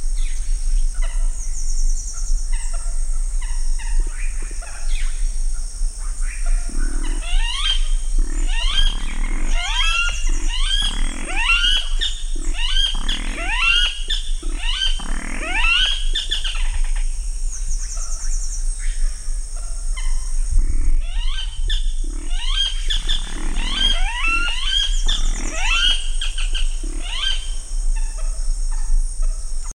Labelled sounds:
Blackish Rail (Pardirallus nigricans)
- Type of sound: duet